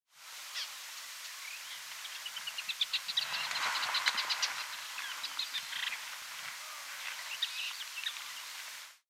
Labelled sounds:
Moorland Chat (Pinarochroa sordida)
- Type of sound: song
- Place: Sanetti Plateau, Bale mountains, Ethiopia
- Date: 2015-12-10 8:00